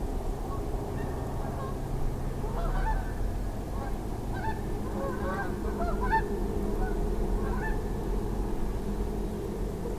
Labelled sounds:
Canada Goose (Branta canadensis)
- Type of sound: flight call
- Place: Nieuwvliet, Sluis, Zeeland, Netherlands
- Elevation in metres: 0
- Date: 2021-10-23 10:12